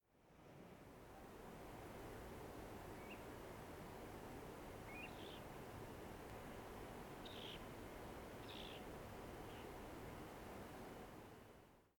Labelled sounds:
Dunlin (Calidris alpina)
- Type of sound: flight call, nocturnal
- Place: Great Britain (near Stanford Bridge), Worcestershire, England, United Kingdom
- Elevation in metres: 40
- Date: 2019-08-16 01:57